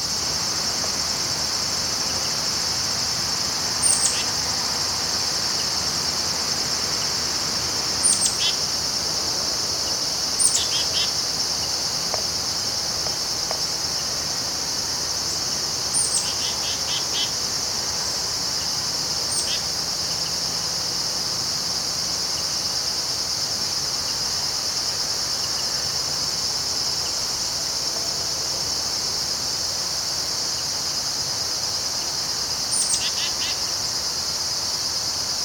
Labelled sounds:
Black-capped Chickadee (Poecile atricapillus)
- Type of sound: call